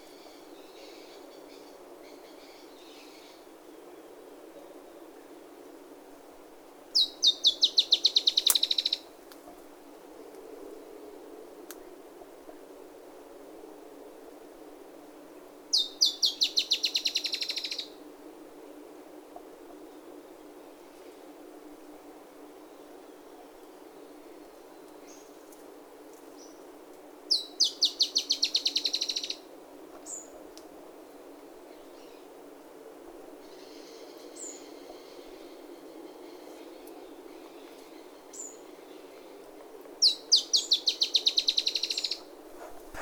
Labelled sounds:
Dusky-tailed Antbird (Drymophila malura)
- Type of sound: song